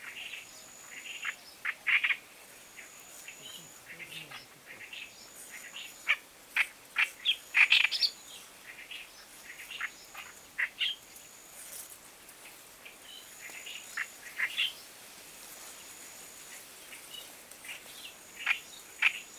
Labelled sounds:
Clamorous Reed Warbler (Acrocephalus stentoreus)
- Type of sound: song